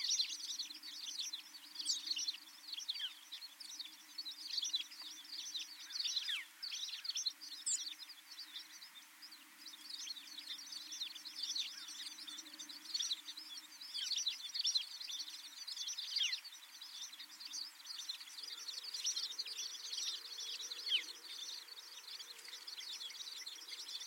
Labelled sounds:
American Tree Sparrow (Spizelloides arborea)